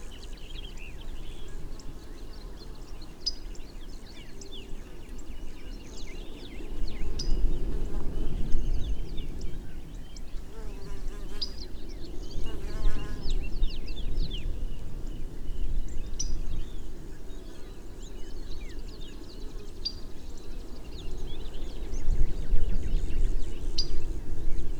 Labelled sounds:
Blue Grosbeak (Passerina caerulea)
- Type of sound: call